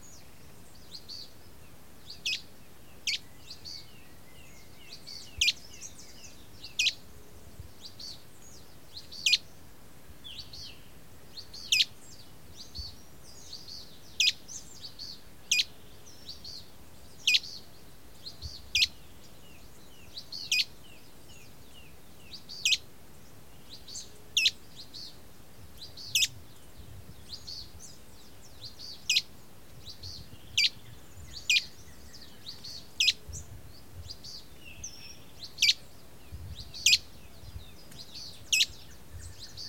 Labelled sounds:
Sooty-fronted Spinetail (Synallaxis frontalis)
- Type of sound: call
- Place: Poções, Bahia, Brazil
- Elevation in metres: 900
- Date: 2016-05-20 8:50